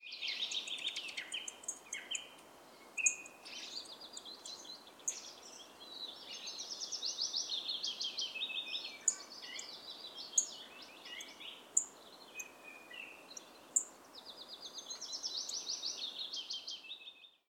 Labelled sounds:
Rustic Bunting (Emberiza rustica)
- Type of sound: call
- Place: Väster-Stormyran, Lycksele, Västerbottens, Sweden
- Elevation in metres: 460
- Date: 2020-05-26 06:00